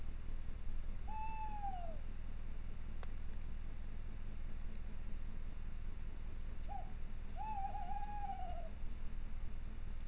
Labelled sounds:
Tawny Owl (Strix aluco)
- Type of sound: song
- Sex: male
- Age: adult
- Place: Montgardin, Hautes-Alpes, Provence-Alpes-Côte d'Azur, France
- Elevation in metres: 1100
- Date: 2021-01-22 23:00